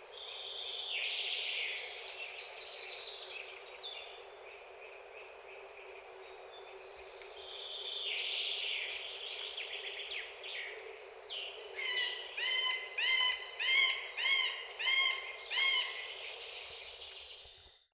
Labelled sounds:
Middle Spotted Woodpecker (Dendrocoptes medius)
- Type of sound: song